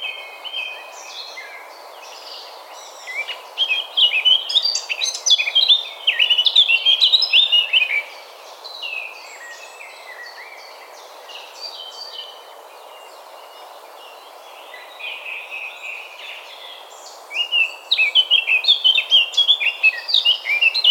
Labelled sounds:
Eurasian Blackcap (Sylvia atricapilla)
- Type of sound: song